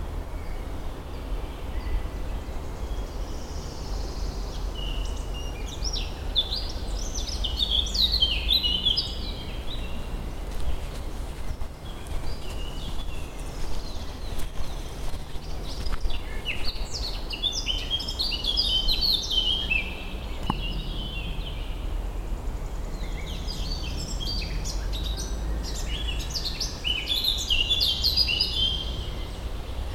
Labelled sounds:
Eurasian Blackcap (Sylvia atricapilla)
- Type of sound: song